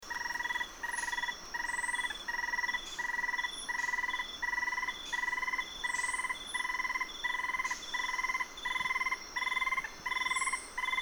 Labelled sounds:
Tatama Tapaculo (Scytalopus alvarezlopezi)
- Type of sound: song
- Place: RNA Las Tangaras, Choco, Colombia
- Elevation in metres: 1800
- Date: 2011-06-26 09:10
- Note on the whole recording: natural vocalization; first few series of notes missed